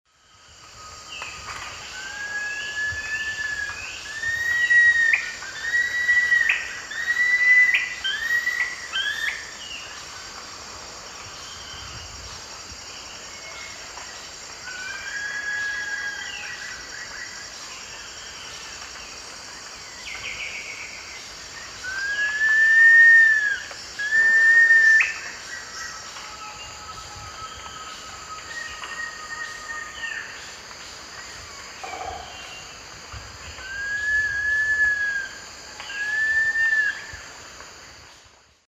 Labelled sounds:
Long-billed Woodcreeper (Nasica longirostris)
- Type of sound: song
- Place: Orellana: 'Tiputini Biodiversity Station', Ecuador
- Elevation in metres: 235